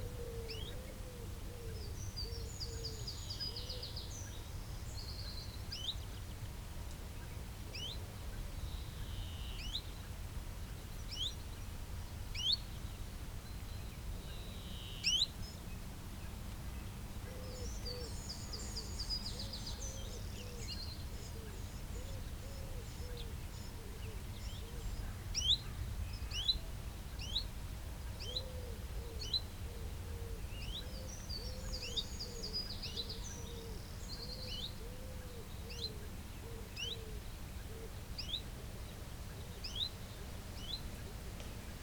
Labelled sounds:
Common Chiffchaff (Phylloscopus collybita)
- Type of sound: call